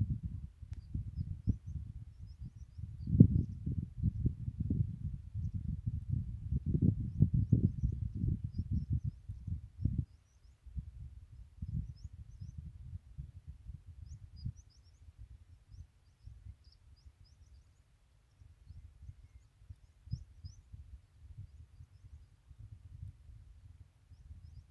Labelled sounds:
Horned Lark (Eremophila alpestris)